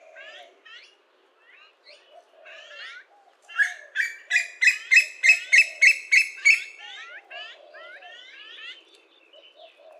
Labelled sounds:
Asian Koel (Eudynamys scolopaceus)
- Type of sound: call
- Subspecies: chinensis
- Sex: male
- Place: Mai Po NR, Hong Kong, China
- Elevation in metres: 5
- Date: 2018-03-13 16:30
- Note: 8dB NR, 24dB HP 500Hz